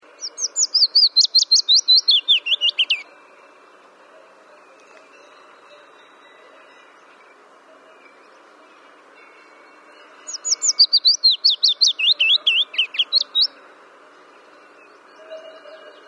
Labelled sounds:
Willow Warbler (Phylloscopus trochilus)
- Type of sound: song
- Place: Les Rousses, Jura, Franche-Comté, France
- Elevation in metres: 1100
- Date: 2013-08-02 07:18